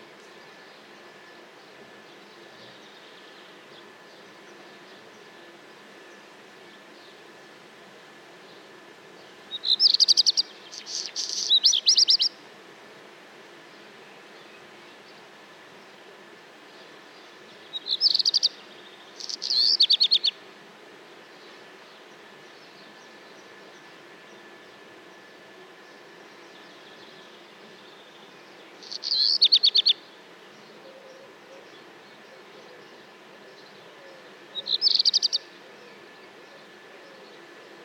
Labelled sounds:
Common Redstart (Phoenicurus phoenicurus)
- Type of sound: song